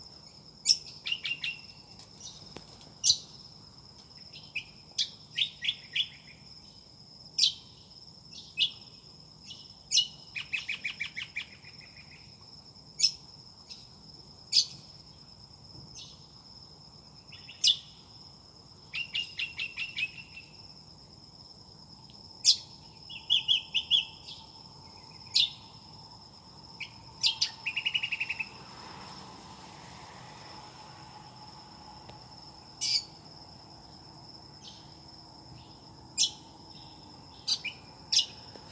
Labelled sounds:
Brown Honeyeater (Lichmera indistincta)
- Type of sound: dawn song
- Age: adult
- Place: Nightcliff, Darwin Municipality, Northern Territory, Australia
- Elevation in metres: 10
- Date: 2023-04-01 05:47